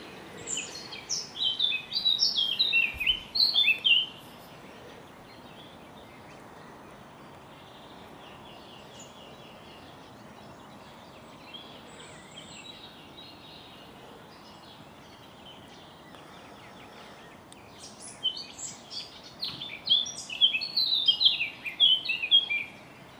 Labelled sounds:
Eurasian Blackcap (Sylvia atricapilla)
- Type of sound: song
- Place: Bobingen / Schwettinger -in Bayern, Germany
- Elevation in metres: 516
- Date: 2019-07-03 08:00